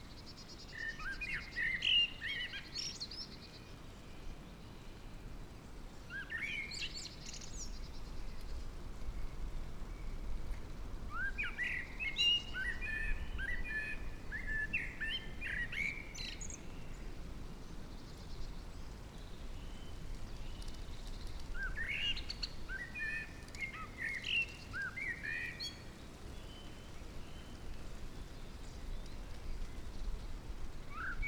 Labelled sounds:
Common Blackbird (Turdus merula)
- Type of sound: song